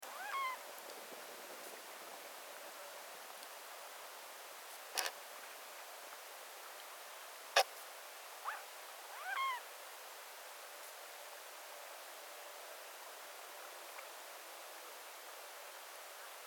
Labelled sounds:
Mute Swan (Cygnus olor)
- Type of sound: call
- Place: Neuer Rhein, Rheindelta, Vorarlberg, Austria
- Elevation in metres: 400
- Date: 2021-01-09 11:00